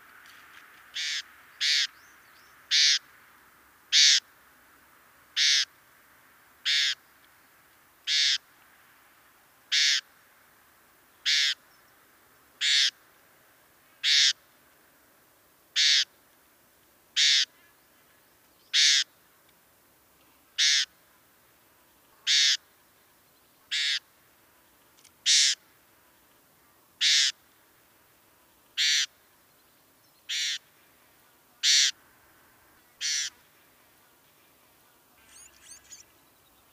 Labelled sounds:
Bewick's Wren (Thryomanes bewickii)
- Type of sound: call